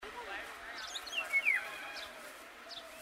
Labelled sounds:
Indian Golden Oriole (Oriolus kundoo)
- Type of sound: song
- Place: Jijoli, Bageshwar, Uttarakhand, India
- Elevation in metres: 1200
- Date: 2018-04-08 09:20